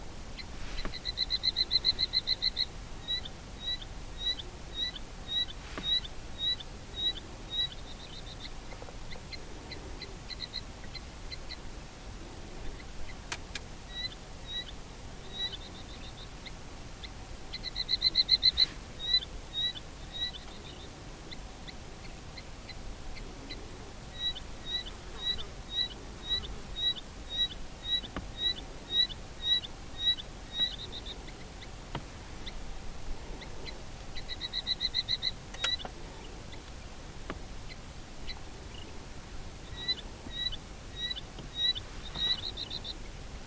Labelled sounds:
Karoo Eremomela (Eremomela gregalis)
- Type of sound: call
- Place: Aberdeen Plain, Western District, Eastern Cape, South Africa
- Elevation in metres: 750
- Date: 2014-09-20 13:30